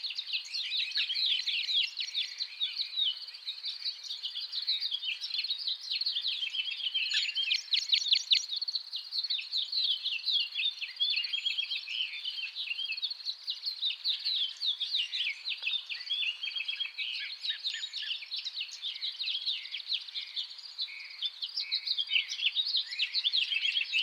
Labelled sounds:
Bullock's Oriole (Icterus bullockii)